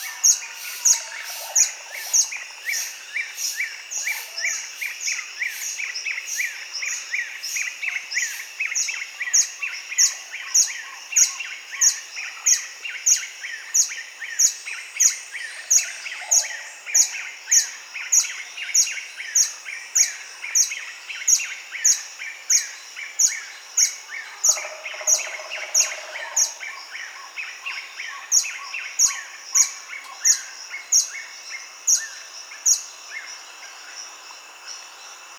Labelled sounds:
White-bearded Hermit (Phaethornis hispidus)
- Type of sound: song